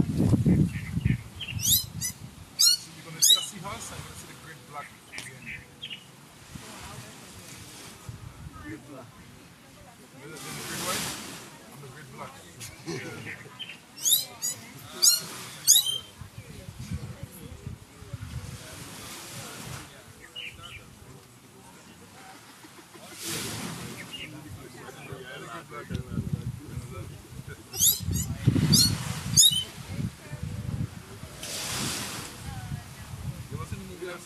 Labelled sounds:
Carib Grackle (Quiscalus lugubris)
- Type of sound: call, song
- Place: Belmont Beach, Union Island, Grenadines, St Vincent & Grenadines
- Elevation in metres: 2
- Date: 2018-06-01 13:00